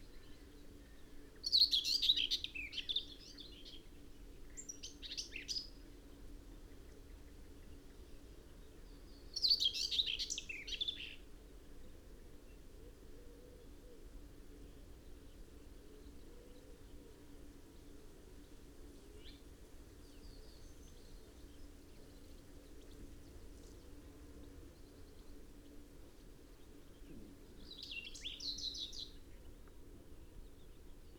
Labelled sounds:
Common Whitethroat (Curruca communis)
- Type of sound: song